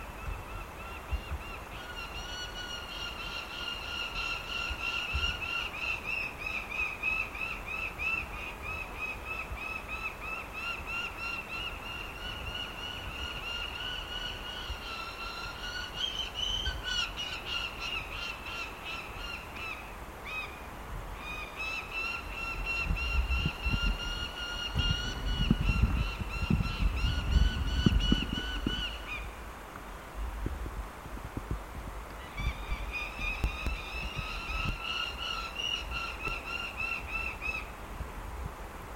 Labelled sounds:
Lanner Falcon (Falco biarmicus)
- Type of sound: call